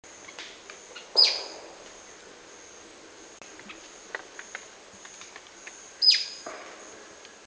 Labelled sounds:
Dot-winged Antwren (Microrhopias quixensis)
- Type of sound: call
- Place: Cristalino Jungle Lodge, MT, Brazil
- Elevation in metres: 260
- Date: 2000-09-12 07:14